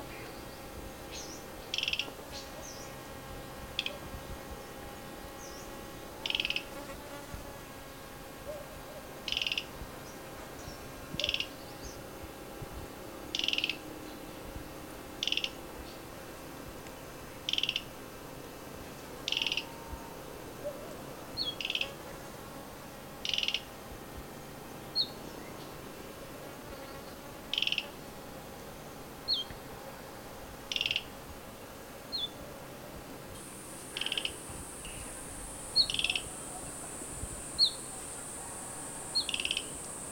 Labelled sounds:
Slaty-backed Flycatcher (Ficedula erithacus)
- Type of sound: call